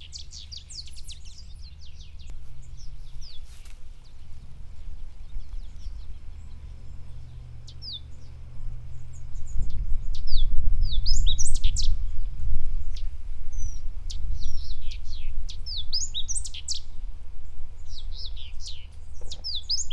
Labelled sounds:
Chestnut-throated Seedeater (Sporophila telasco)
- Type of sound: song